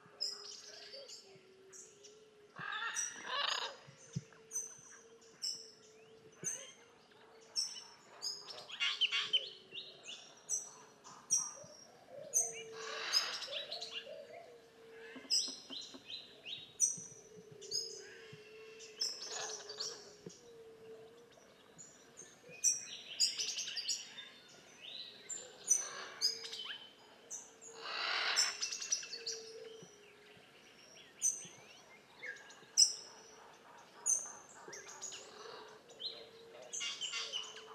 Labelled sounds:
Military Macaw (Ara militaris)
- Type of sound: call